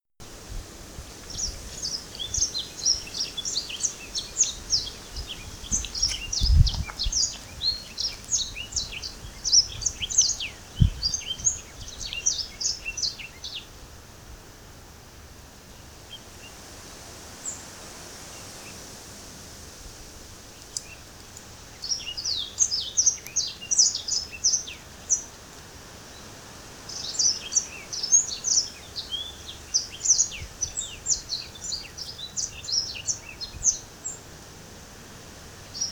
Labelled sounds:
White-rumped Seedeater (Crithagra leucopygia)
- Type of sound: call, song
- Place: Mairi (near Maiduguri), Jere, Borno, Nigeria
- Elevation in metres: 320
- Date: 2020-10-29 14:30